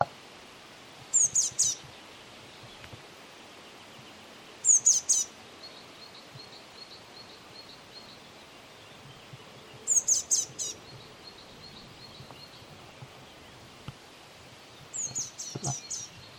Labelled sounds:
Eurasian Blue Tit (Cyanistes caeruleus)
- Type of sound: call
- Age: adult
- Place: Lapeyrouse, Ain, Auvergne-Rhône-Alpes, France
- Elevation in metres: 280
- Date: 2021-05-08 17:00